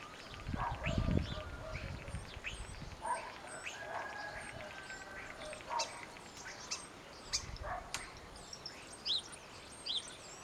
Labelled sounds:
Common Starling (Sturnus vulgaris)
- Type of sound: song